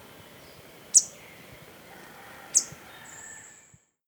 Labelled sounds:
Chestnut-capped Warbler (Basileuterus delattrii)
- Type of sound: call
- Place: Mana Dulce, Cundinamarca, Colombia
- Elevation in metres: 380
- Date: 2020-03-05 09:30